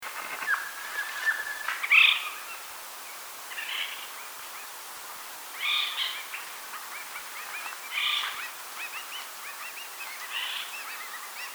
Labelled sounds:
Canada Jay (Perisoreus canadensis)
- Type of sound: call
- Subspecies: pacificus
- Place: Grizzly Bear Resort (near Healy), Denali, Alaska, United States
- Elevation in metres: 550
- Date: 2015-05-29 22:27